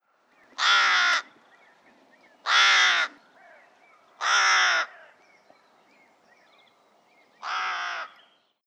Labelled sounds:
Rook (Corvus frugilegus)
- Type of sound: call
- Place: Vitskärsudden, Västerbottens län, Sweden
- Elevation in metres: 0
- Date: 2022-04-13 07:00